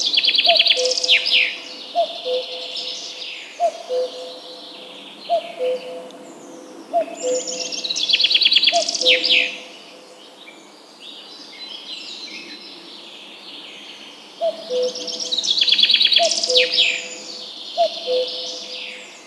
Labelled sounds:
Common Cuckoo (Cuculus canorus)
- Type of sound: song